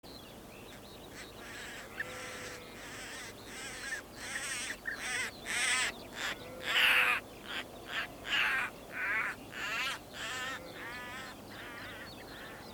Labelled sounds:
European Roller (Coracias garrulus)
- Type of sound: flight call, song
- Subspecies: semenowi
- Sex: male
- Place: Jizzakh District, Jizzakh Province, Uzbekistan
- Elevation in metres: 300
- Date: 2014-05-07 05:00